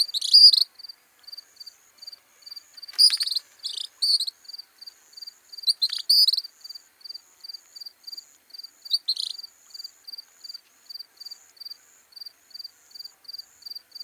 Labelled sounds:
Grey Kingbird (Tyrannus dominicensis)
- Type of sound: call